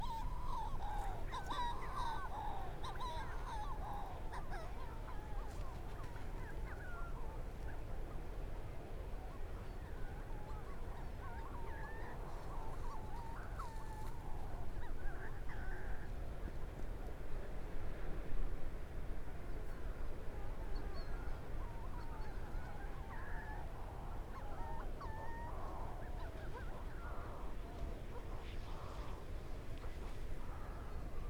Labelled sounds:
Manx Shearwater (Puffinus puffinus)
- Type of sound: call, flight call
- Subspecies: puffinus
- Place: Marloes and St. Brides, Pembrokeshire, Wales, United Kingdom
- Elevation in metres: 20
- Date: 2016-05-17 22:56
- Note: Storm petrel calls ... not filtered ... parabolic ... windy